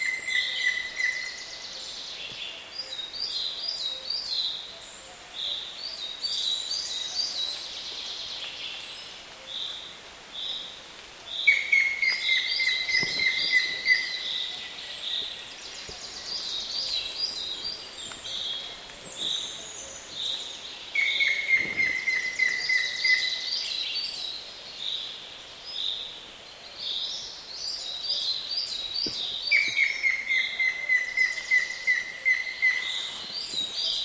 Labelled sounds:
Grey-headed Woodpecker (Picus canus)
- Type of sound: song